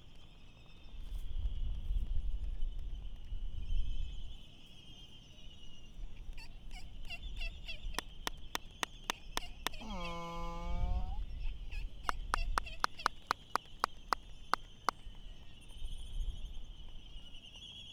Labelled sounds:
Laysan Albatross (Phoebastria immutabilis)